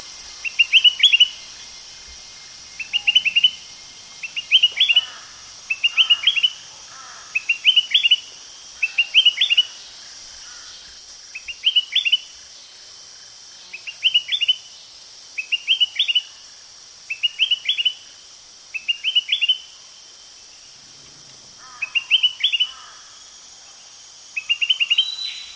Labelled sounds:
Spectacled Bulbul (Ixodia erythropthalmos)
- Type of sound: song
- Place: Taman Negara, Sungai Relau, Merapoh, Pahang, Malaysia
- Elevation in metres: 180
- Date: 2013-09-08 09:00